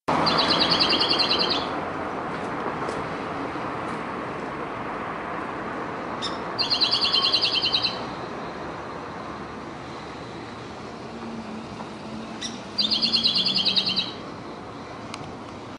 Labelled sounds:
Canyon Towhee (Melozone fusca)
- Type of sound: song
- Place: Morelia, Morelia, Michoacán, Mexico
- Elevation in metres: 1900
- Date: 2013-05-08 06:32